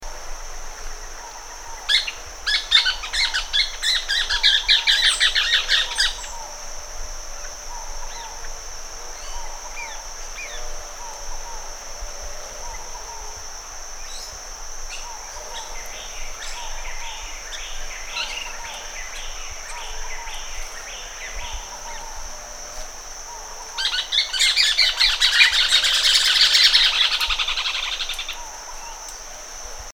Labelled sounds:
Rusty-backed Spinetail (Cranioleuca vulpina)
- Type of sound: canto
- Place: Área 6 - Consultoria Terracal, Guadalupe-PI, Piauí, Brazil
- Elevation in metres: 155
- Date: 2015-03-19 08:35
- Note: remarks:3 indivíduos - mais espécies cantando ao fundo da gravação; habitat:Cerrado/Caatinga; recorder:Sony PCM-M10; microphone:Sennheiser ME-066; volume setting:5.; weather:Ensolarado